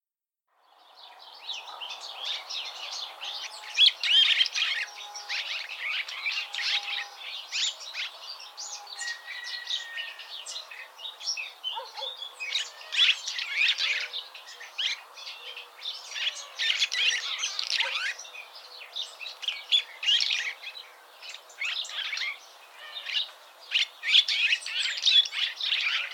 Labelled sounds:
Red-rumped Swallow (Cecropis daurica)
- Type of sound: call, song
- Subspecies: rufula
- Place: Taourta, Morocco
- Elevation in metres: 0
- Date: 2019-02-26 09:30
- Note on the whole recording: ca. 20 birds perched in trees in the morning. Recording equipment: Olympus LS-12 + Sennheiser ME66